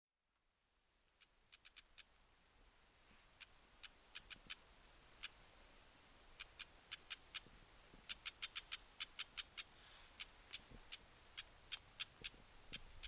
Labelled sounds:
Booted Warbler (Iduna caligata)
- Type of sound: call
- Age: adult, juvenile
- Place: Maishukur, Korgalzhyn District, Akmola Province, Kazakhstan
- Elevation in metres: 340
- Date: 2022-07-07 18:00
- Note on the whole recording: Family in slightly lusher vegetation alongside quiet road in steppe; calling regularly. Another family nearby. High Pass filter at 1000Hz/6db applied to reduce wind hum. Same birds as featured in XC747738